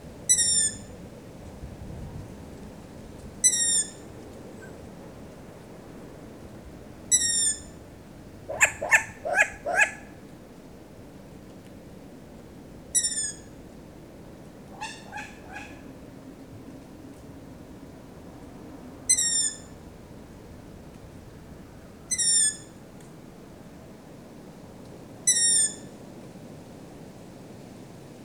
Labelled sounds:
Long-eared Owl (Asio otus)